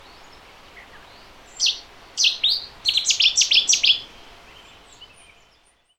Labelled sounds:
Cetti's Warbler (Cettia cetti)
- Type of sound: song
- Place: Arrondissement de Poitiers (near Saint-Martin-la-Pallu), Vienne, Nouvelle-Aquitaine, France
- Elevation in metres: 80
- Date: 2021-05-12 12:00